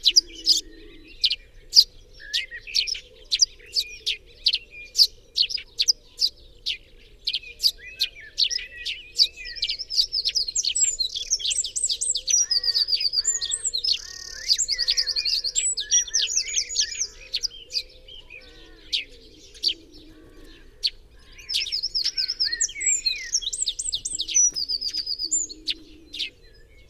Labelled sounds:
Eurasian Tree Sparrow (Passer montanus)